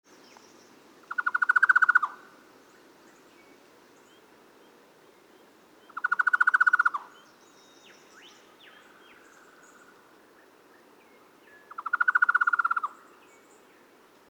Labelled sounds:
Yellow-throated Honeyeater (Nesoptilotis flavicollis)
- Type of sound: song
- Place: Derwent Bridge, Walls of Jerusalem NP Tas, Australia
- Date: 2012-01-05 06:23